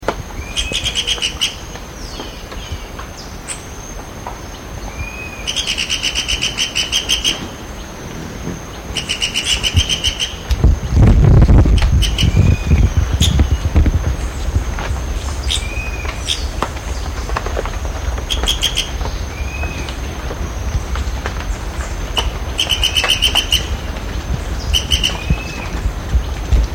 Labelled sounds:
Scale-crested Pygmy Tyrant (Lophotriccus pileatus)
- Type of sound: song
- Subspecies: squamaecrista
- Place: Esmeraldas: Mache-Chindul Hills: Estación Biológica Jatun Sacha Bilsa, Ecuador
- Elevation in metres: 550
- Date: 1999-10-20 08:30